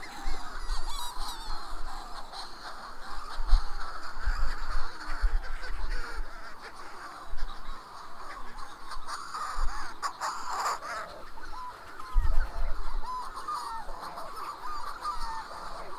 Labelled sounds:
Manx Shearwater (Puffinus puffinus)
- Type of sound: call, flight call, nocturnal flight call
- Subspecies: puffinus
- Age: adult
- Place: Isle of Rum, Scotland, United Kingdom
- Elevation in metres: 650
- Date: 2020-07-24 00:35
- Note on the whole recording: Flight calls of birds entering and leaving the colony at night. Almost certainly a bird audible calling from within a nearby burrow. Some faint background human conversation